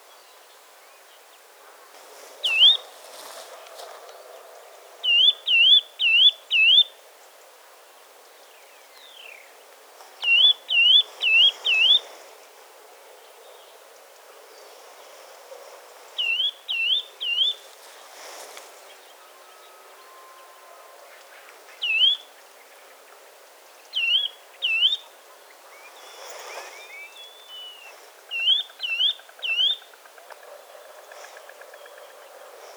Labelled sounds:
Eurasian Nuthatch (Sitta europaea)
- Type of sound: song
- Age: adult
- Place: Ervedal, Avis, Portalegre, Portugal
- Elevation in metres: 200
- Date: 2024-01-09 10:30